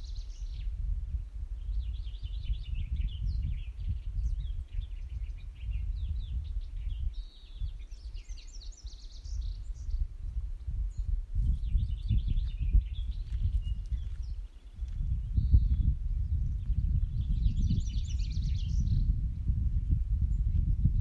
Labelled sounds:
Purple Finch (Haemorhous purpureus)
- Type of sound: song